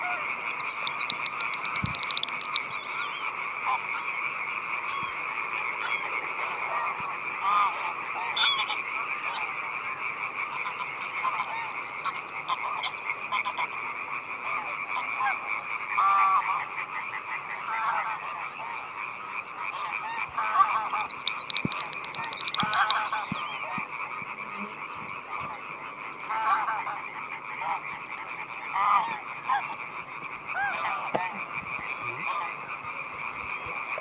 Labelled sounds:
Great Snipe (Gallinago media)
- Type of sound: song
- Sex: male
- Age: adult
- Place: Nienburg/Weser (near Rehburg-Loccum), Niedersachsen, Germany
- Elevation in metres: 40
- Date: 2020-05-17 21:42
- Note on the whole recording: tree frogs in the background